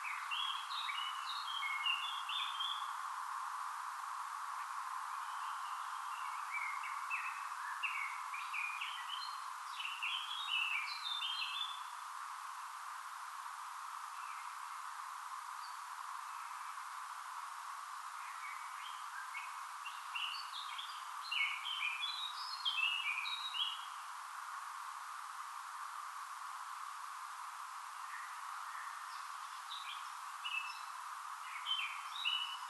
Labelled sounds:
Eurasian Blackcap (Sylvia atricapilla)
- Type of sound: song